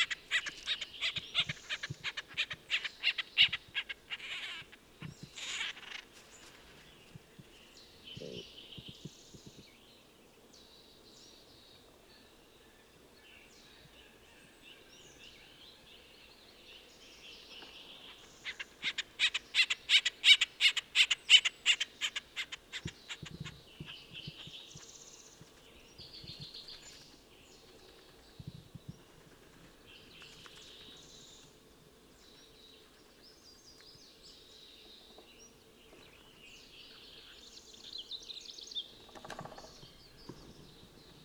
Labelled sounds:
Acorn Woodpecker (Melanerpes formicivorus)